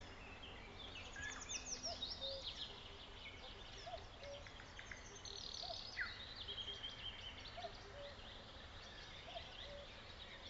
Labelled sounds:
Oriental Cuckoo (Cuculus optatus)
- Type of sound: song
- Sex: male
- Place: Cheboksary, gorod Cheboksary, Chuvashia, Russian Federation
- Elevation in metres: 150
- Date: 2013-05-14 10:30